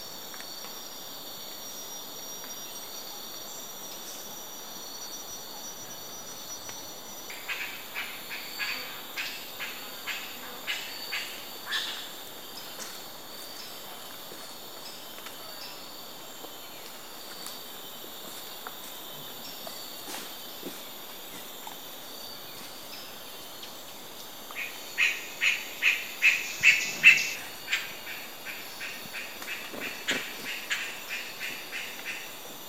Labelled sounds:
Black-and-red Broadbill (Cymbirhynchus macrorhynchos)
- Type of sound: call